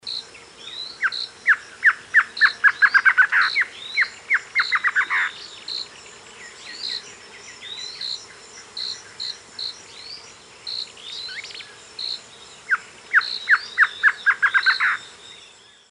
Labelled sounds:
Silvery-cheeked Antshrike (Sakesphorus cristatus)
- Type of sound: duet, song
- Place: Cavernas do Peruaçu National Park, Brazil
- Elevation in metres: 750
- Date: 1999-12-21 08:20